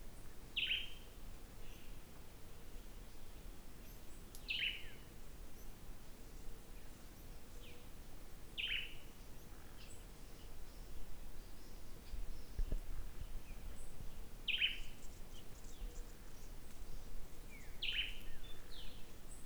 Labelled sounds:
Superciliated Wren (Cantorchilus superciliaris)
- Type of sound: call
- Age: adult
- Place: Puna, subida al cerro Zambapala, Guayaquil, Guayas, Ecuador
- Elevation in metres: 40
- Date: 2016-07-17 15:00
- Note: In xeric scrub patch